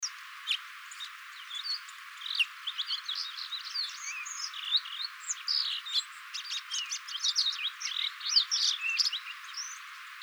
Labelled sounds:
Slate-colored Fox Sparrow (Passerella schistacea)
- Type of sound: song
- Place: Portal, Arizona, United States
- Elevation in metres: 1400
- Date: 2010-03-09 08:00
- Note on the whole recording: 3rd cut today; one of a series of messy to poor cuts; this taxon is somewhat rare in this region, and recordings from birds wintering in Arizona must be rare, and might someday shed some light on the origin; three birds were wintering in this area, so recordings may not be of same individual; more like a subsong here?